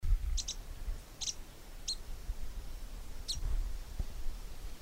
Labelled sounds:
Cetti's Warbler (Cettia cetti)
- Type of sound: call
- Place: Lagoa de Santo André - Ringing station, Portugal
- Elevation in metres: 0
- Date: 2015-10-02 10:00